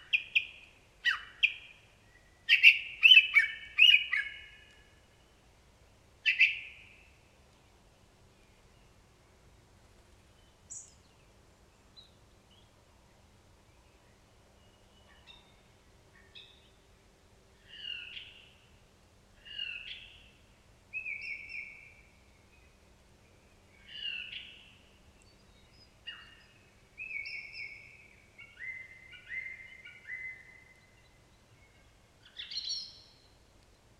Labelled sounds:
Song Thrush (Turdus philomelos)
- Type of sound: song